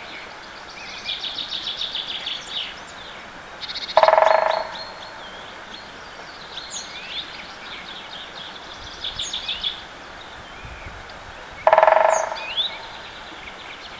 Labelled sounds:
White-backed Woodpecker (Dendrocopos leucotos)
- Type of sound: drumming